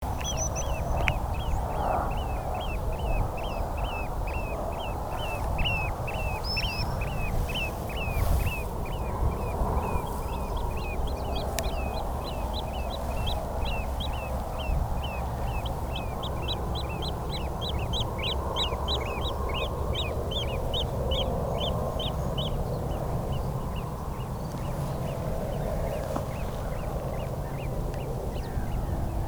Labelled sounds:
Little Ringed Plover (Charadrius dubius)
- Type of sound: call
- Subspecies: curonicus
- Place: Khromtau District, Aktobe, Kazakhstan
- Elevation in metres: 260
- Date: 2014-04-28 05:00